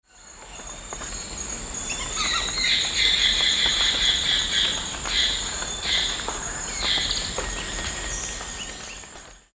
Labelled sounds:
Western Woodhaunter (Automolus virgatus)
- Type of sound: alarm call, alarm calls
- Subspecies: assimilis
- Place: Esmeraldas: Playa de Oro, village and vicinity, Río Santiago, Ecuador
- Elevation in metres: 150
- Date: 1998-01-16